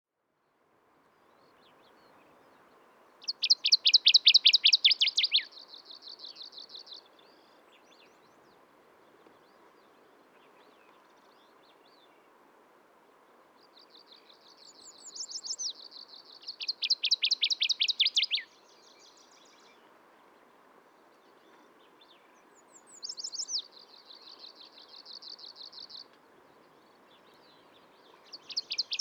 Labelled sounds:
Northern Waterthrush (Parkesia noveboracensis)
- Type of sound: song
- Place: Kougarrok Road, Nome, Alaska, United States
- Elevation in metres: 10
- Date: 2017-06-06 13:31